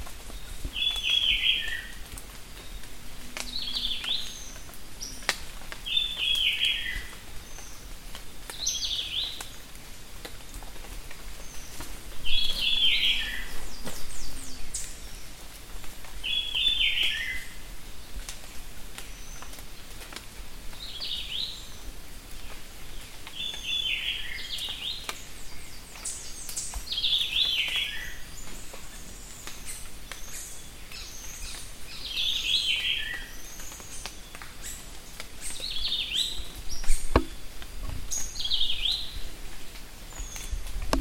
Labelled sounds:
Rufous-naped Greenlet (Pachysylvia semibrunnea)
- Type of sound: song